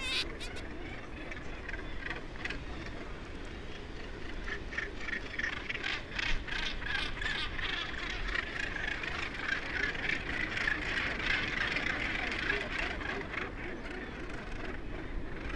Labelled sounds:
Northern Gannet (Morus bassanus)